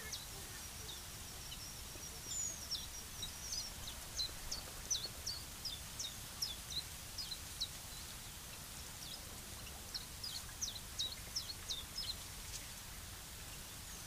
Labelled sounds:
Common Chiffchaff (Phylloscopus collybita)